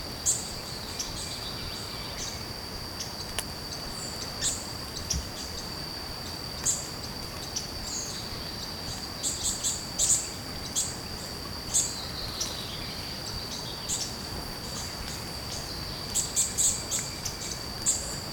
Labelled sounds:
Golden-crowned Warbler (Basileuterus culicivorus)